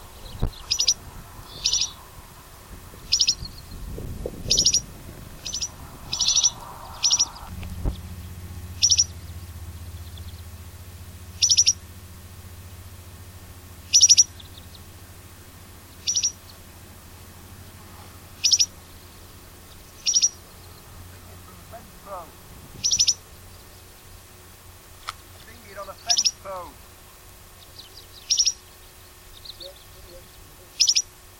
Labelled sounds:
Robin Accentor (Prunella rubeculoides)
- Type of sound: song